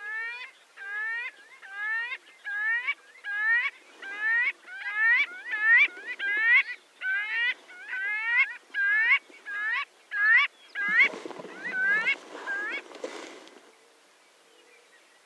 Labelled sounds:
Marbled Godwit (Limosa fedoa)
- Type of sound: display flight